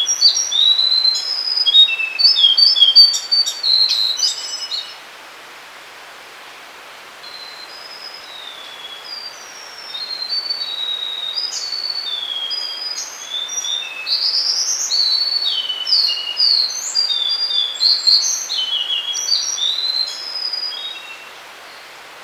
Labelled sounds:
White-browed Shortwing (Brachypteryx montana)
- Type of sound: song